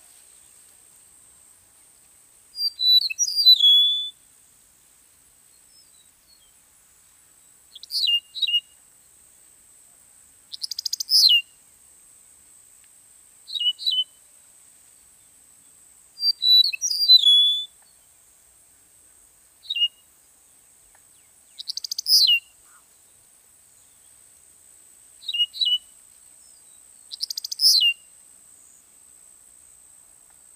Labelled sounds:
Eastern Meadowlark (Sturnella magna)